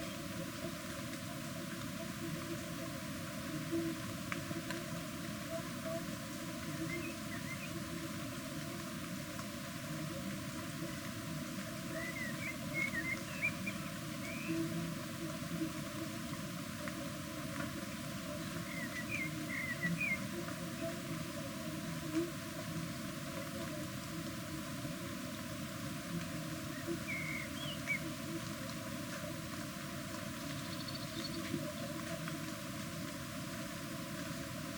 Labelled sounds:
Common Blackbird (Turdus merula)